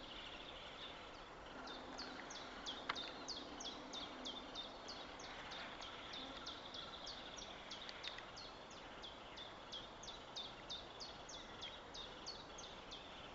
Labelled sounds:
Common Chiffchaff (Phylloscopus collybita)
- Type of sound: song